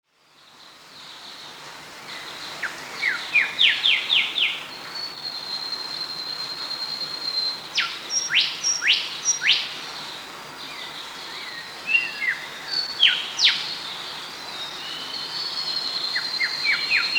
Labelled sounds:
Bornean Whistler (Pachycephala hypoxantha)
- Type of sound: song
- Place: Mount Kinabalu, Sabah, Borneo, Malaysia
- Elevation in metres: 1700